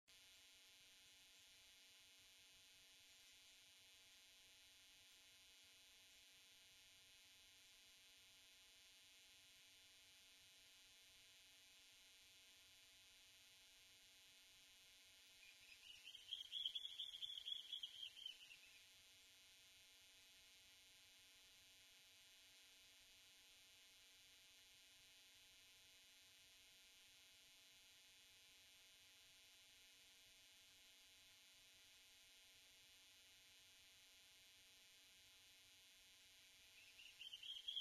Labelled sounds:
Large-tailed Antshrike (Mackenziaena leachii)
- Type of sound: song
- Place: Barra do Monte Alegre, Chapecó, Santa Catarina, Brazil
- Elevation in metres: 385
- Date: 2009-10-03